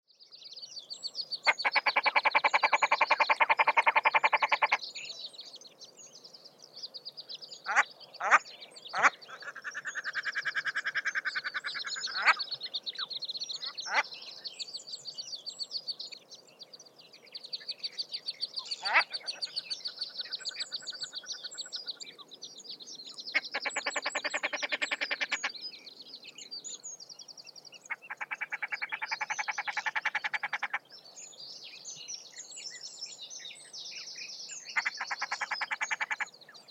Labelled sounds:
Common Shelduck (Tadorna tadorna)
- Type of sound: alarm call, call
- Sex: female
- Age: juvenile
- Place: Buytenpark west, Zoetermeer, ZH, Netherlands
- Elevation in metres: -4
- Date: 2014-04-30 06:20